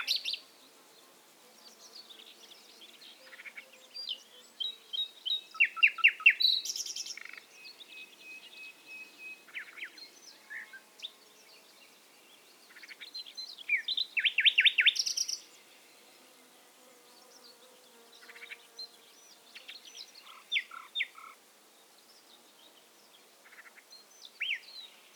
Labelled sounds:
Common Nightingale (Luscinia megarhynchos)
- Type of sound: song